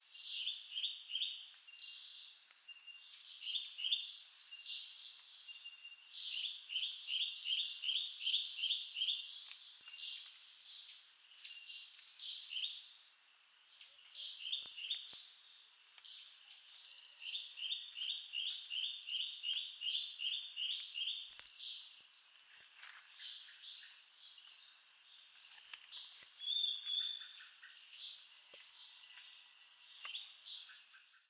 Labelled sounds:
Sharpe's Apalis (Apalis sharpii)
- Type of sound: song
- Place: Wulki Farm, Careysburg, Montserrado, Liberia
- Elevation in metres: 30
- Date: 2015-08-24 12:15
- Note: Apparently quite a bit away from known range, but well seen. Probably a pair. Same bird(s) as XC270262